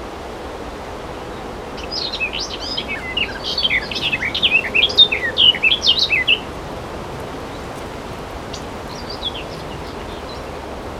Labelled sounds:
Garden Warbler (Sylvia borin)
- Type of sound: song